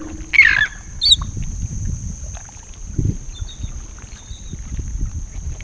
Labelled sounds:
Royal Tern (Thalasseus maximus)
- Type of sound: call
- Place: Mouth of the Tchefuncte River, St. Tammany Parish, Louisiana, United States
- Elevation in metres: 0
- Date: 2016-08-07 07:00